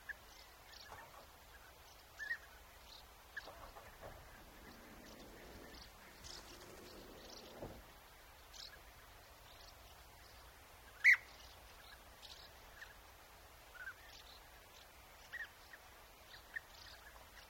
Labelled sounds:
European Bee-eater (Merops apiaster)